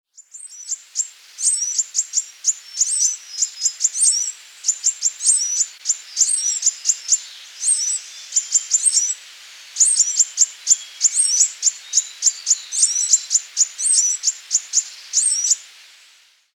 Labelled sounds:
Mrs. Gould's Sunbird (Aethopyga gouldiae)
- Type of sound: call
- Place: Pele La, Bhutan
- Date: 2003-04-22